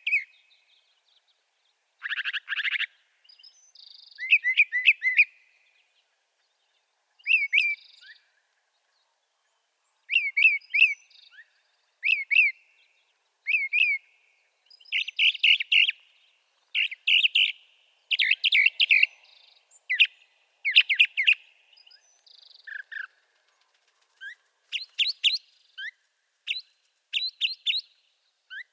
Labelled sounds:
Northern Mockingbird (Mimus polyglottos)
- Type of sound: song